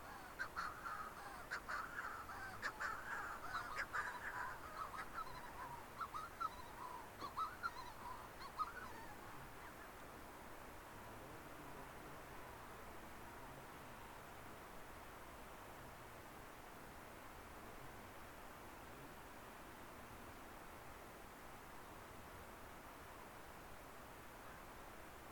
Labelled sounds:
Manx Shearwater (Puffinus puffinus)
- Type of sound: song